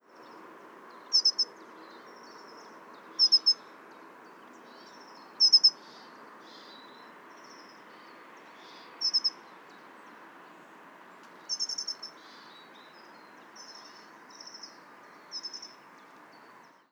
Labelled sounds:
Dunnock (Prunella modularis)
- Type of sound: flight call
- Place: Ängsbacka, Umeå Municipality, Västerbottens län, Sweden
- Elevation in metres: 0
- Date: 2018-09-14 08:30